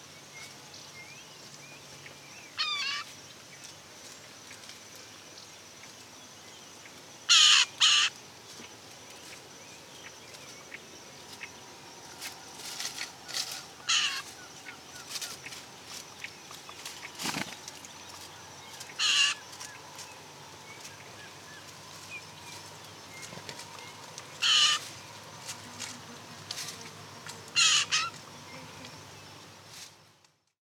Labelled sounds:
Rattling Cisticola (Cisticola chiniana)
- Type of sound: call